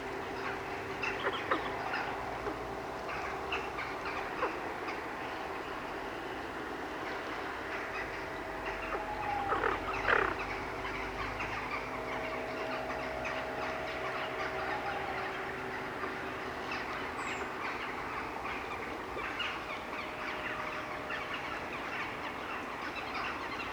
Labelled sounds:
Tufted Duck (Aythya fuligula)
- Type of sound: call, song
- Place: Arrondissement de Quimper (near Pont-Croix), Finistère, Bretagne, France
- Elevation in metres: 0
- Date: 2023-12-17 05:30